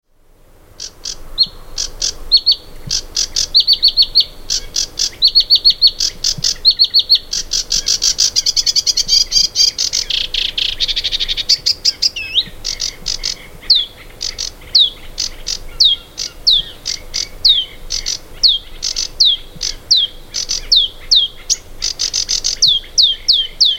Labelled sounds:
Sedge Warbler (Acrocephalus schoenobaenus)
- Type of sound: song
- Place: Eksjö, Jönköping County, Sweden
- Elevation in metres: 25
- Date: 2014-06-01 23:30